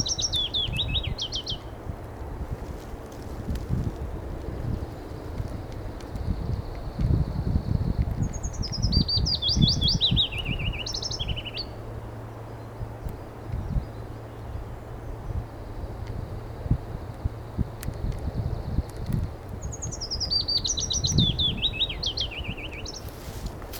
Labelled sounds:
Willow Warbler (Phylloscopus trochilus)
- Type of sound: song